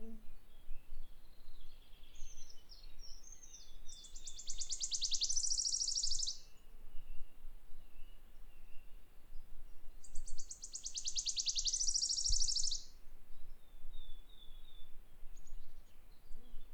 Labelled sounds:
Wood Warbler (Phylloscopus sibilatrix)
- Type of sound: song